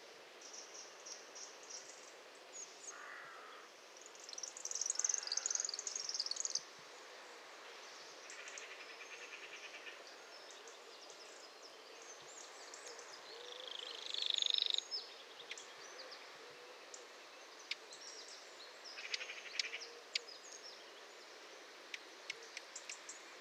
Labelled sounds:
Common Grasshopper Warbler (Locustella naevia)